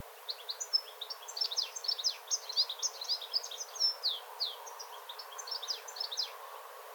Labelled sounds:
European Goldfinch (Carduelis carduelis)
- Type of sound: song
- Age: adult
- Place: Kivikko, Helsinki, Uusimaa, Finland
- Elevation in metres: 20
- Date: 2020-06-21 06:00
- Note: Removed some of the low frequency background noise from nearby roads